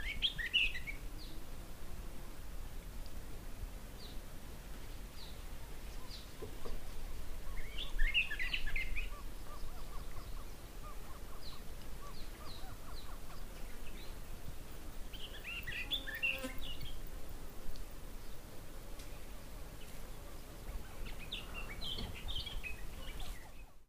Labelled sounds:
Arabian Warbler (Curruca leucomelaena)
- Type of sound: song
- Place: Ayn Hamran, Dhofar, Oman
- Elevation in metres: 90
- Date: 2014-12-05 09:30